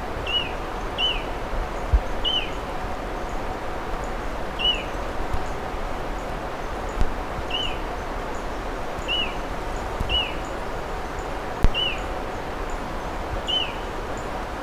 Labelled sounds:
Pale-edged Flycatcher (Myiarchus cephalotes)
- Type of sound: song